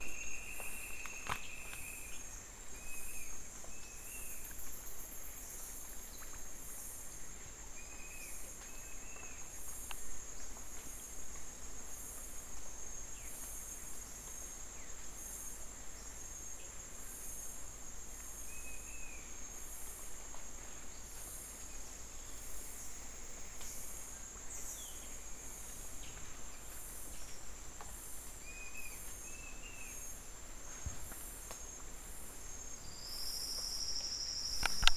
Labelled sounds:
Yellow-crowned Tyrannulet (Tyrannulus elatus)
- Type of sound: call
- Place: Chiroisla, Orellana, Ecuador
- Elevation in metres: 220
- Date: 2014-08-06 10:30